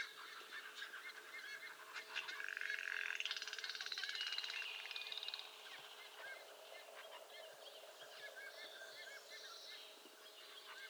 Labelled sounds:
Steller's Jay (Cyanocitta stelleri)
- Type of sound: call